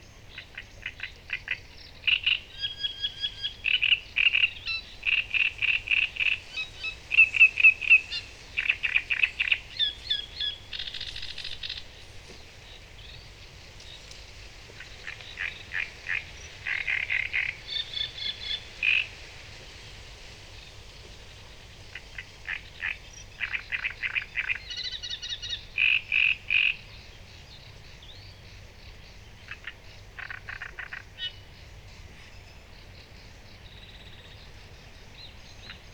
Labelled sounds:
Great Reed Warbler (Acrocephalus arundinaceus)
- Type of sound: song